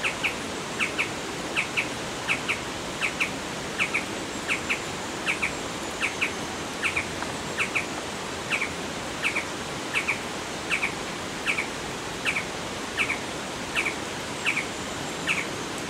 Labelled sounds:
Long-tailed Tapaculo (Scytalopus micropterus)